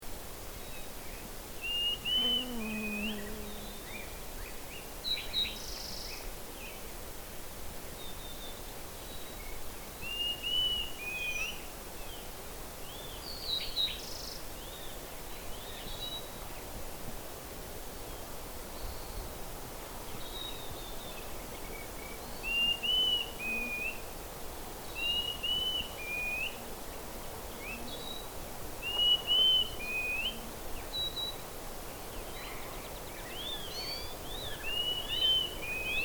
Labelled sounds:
Greater Pewee (Contopus pertinax)
- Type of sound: song
- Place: Rd between Reef Townsite and Ramsey Vista Campgrounds, Carr Canyon, Cochise Co., Arizona, United States
- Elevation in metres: 2200
- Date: 2017-07-01 06:14
- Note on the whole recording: Couldn't seen this bird, but was on steep hillside with pines and oaks